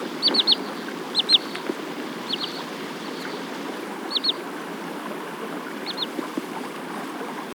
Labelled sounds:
Wood Sandpiper (Tringa glareola)
- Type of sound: flight call
- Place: Geiseltalsee, Sachsen-Anhalt, Germany
- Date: 2008-08-31